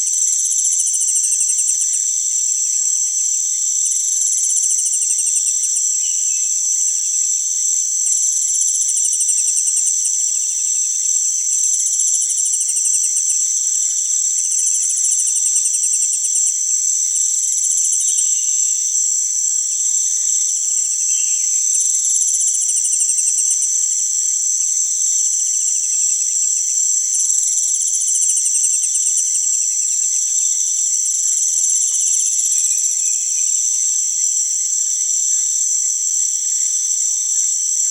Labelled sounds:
Green-tailed Goldenthroat (Polytmus theresiae)
- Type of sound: song